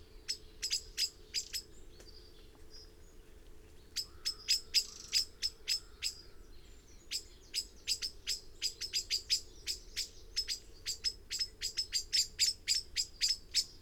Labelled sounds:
Common Blackbird (Turdus merula)